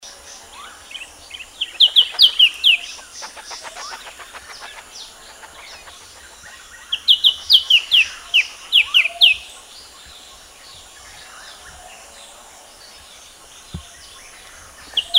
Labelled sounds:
Splendid Sunbird (Cinnyris coccinigastrus)
- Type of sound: song
- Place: Mankon Sacred Forest, Mankon, Cameroon
- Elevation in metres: 1300
- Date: 2012-04-03
- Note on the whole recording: Singing from above me overlooking farmland at the edge of a patch of primary forest